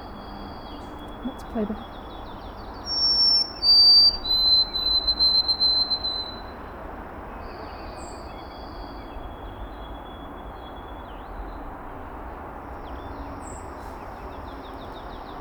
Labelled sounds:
White-throated Sparrow (Zonotrichia albicollis)
- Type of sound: song